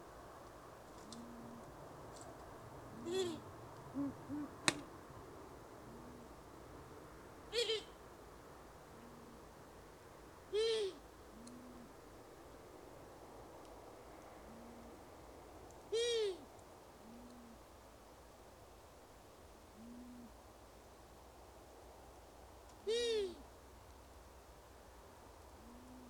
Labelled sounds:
Long-eared Owl (Asio otus)
- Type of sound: call
- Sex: female, male
- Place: Chassey, Côte-d'Or, Bourgogne-Franche-Comté, France
- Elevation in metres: 320
- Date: 2023-04-09 04:28